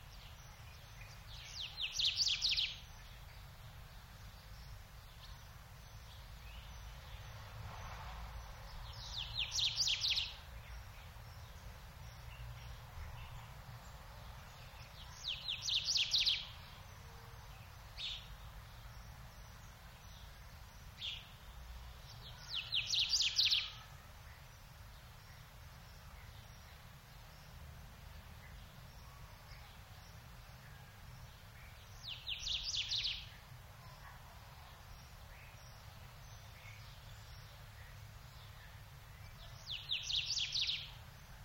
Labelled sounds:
House Bunting (Emberiza sahari)
- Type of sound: song